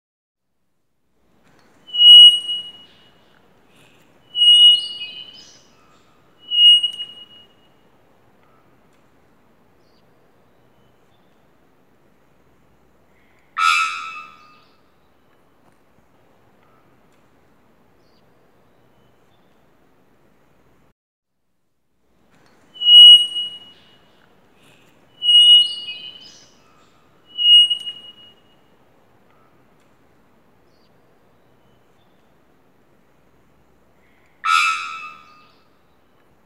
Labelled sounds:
Three-wattled Bellbird (Procnias tricarunculatus)
- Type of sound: call, song
- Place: Monte Verde Cloud Forest Reserve, Costa Rica
- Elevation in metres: 1700
- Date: 2016-07-03 07:00